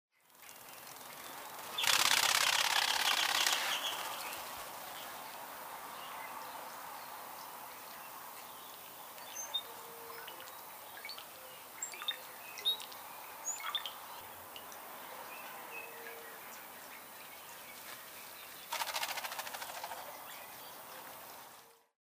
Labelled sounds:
Bronzed Cowbird (Molothrus aeneus)
- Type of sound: call
- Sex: male
- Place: Laguna Atascosa NWR, Cameron Co., Texas, United States
- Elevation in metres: 0
- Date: 2015-05-14 18:15
- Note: he flaps wings and gurgles, five nearby females ignore his efforts, he quickly flies away